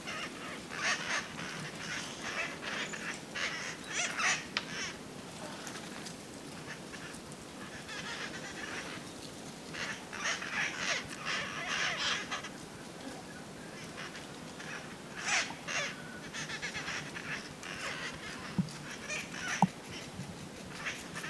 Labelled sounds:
Red-masked Parakeet (Psittacara erythrogenys)